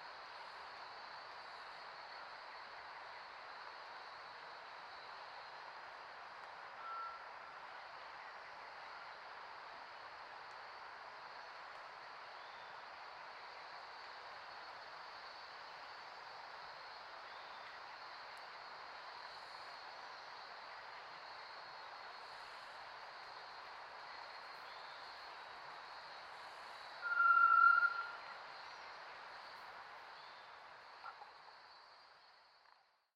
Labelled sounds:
Solitary Tinamou (Tinamus solitarius)
- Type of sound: song